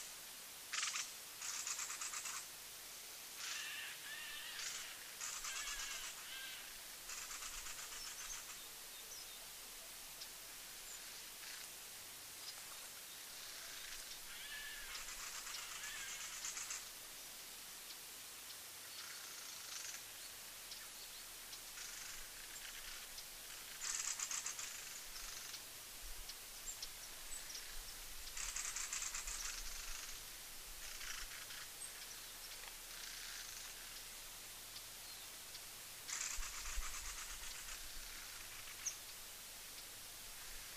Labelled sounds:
Mistle Thrush (Turdus viscivorus)